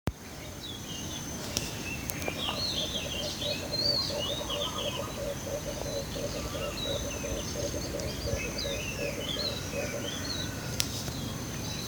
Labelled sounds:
Red Collared Dove (Streptopelia tranquebarica)
- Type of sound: song
- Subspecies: humilis
- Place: Tambon Sai Ma, Amphoe Mueang Nonthaburi, Chang Wat Nonthaburi, Thailand
- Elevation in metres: 10
- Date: 2018-01-19 09:00